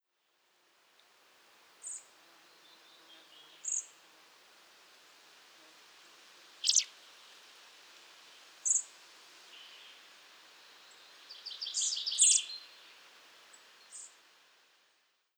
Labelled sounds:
Song Thrush (Turdus philomelos)
- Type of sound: begging call
- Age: juvenile
- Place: Valmaotsa, Tartu, Tartu maakond, Estonia
- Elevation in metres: 50
- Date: 2021-06-16 10:00